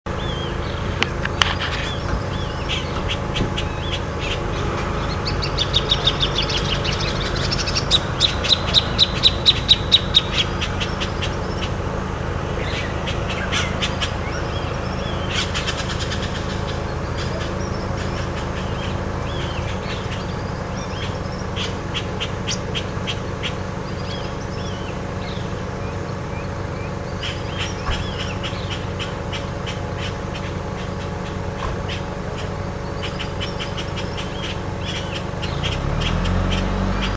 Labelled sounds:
Plain Thornbird (Phacellodomus inornatus)
- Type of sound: song
- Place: Cumaribo, Vichada, Colombia
- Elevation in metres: 110
- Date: 2008-10-10 07:30